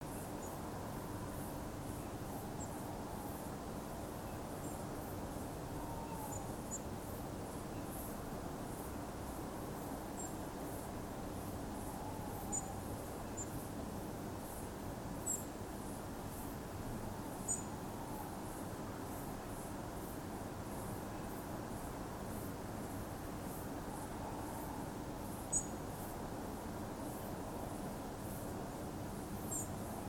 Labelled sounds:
European Robin (Erithacus rubecula)
- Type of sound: nocturnal flight call
- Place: Mouroux, Seine-et-Marne, Île-de-France, France
- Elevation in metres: 140
- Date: 2021-09-12 01:00